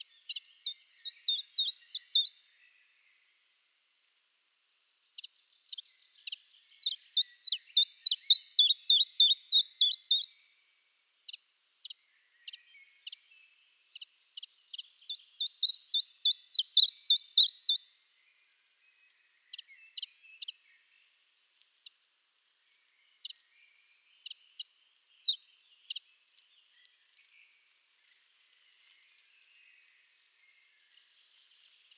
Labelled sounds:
Common Chiffchaff (Phylloscopus collybita)
- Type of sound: song